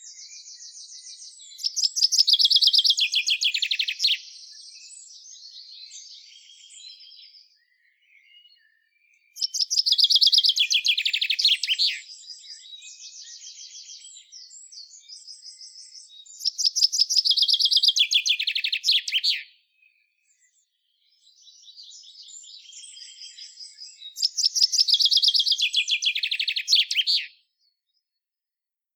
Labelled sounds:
Common Chaffinch (Fringilla coelebs)
- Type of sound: song